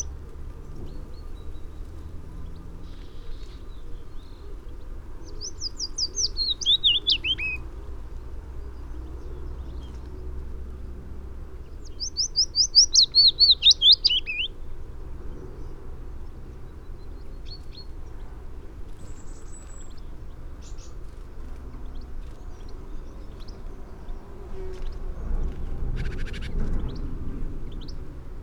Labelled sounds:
Willow Warbler (Phylloscopus trochilus)
- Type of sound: call